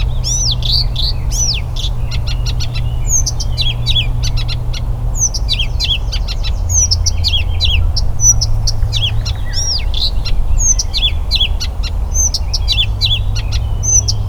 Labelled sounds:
Blyth's Reed Warbler (Acrocephalus dumetorum)
- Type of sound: song